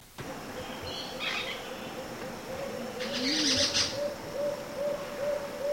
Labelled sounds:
White-tailed Monarch (Symposiachrus leucurus)
- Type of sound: call
- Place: Kai Besar, Indonesia
- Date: 1998-03-24
- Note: Previously published on AVoCet as AV5303. Certainty: 100%. ID determined by: seen. GPS: Estimate from Google Earth. Habitat: forest. squeaky calls